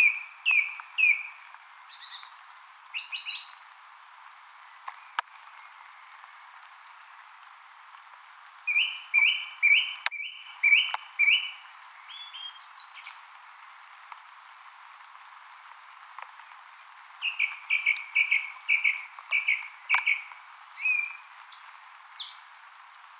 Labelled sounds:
Song Thrush (Turdus philomelos)
- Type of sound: song